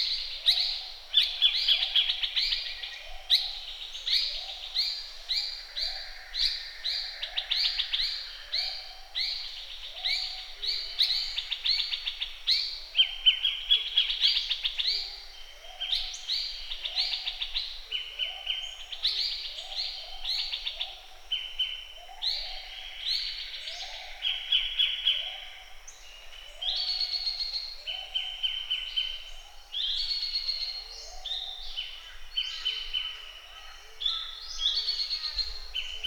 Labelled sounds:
Australian Logrunner (Orthonyx temminckii)
- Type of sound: call